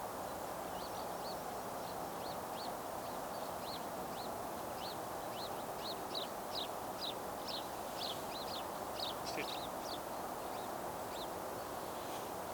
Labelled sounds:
House Sparrow (Passer domesticus)
- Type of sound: flight call
- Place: Leusden, Leusden, Utrecht, Netherlands
- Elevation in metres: 10
- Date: 2020-09-11 08:37